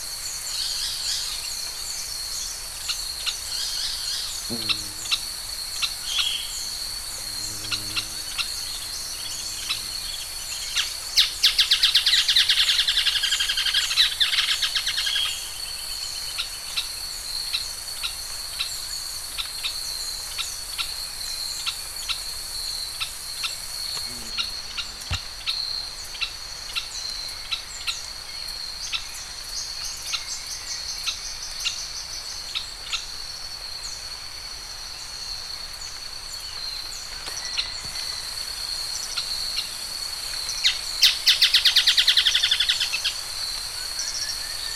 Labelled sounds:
Striated Softtail (Thripophaga macroura)
- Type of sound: call
- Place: Boa Nova humid area, Bahia, Brazil
- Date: 2004-02-05 05:00
- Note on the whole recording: ID certainty 100%. (Archiv. tape 307 side A track 46 seq. D)